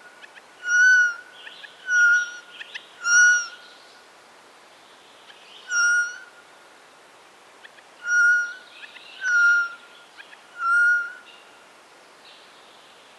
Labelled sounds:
Eurasian Jay (Garrulus glandarius)
- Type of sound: song